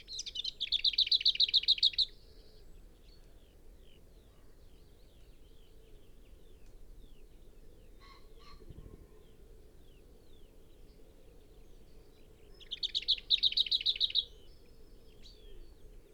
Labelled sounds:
Lesser Whitethroat (Curruca curruca)
- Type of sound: song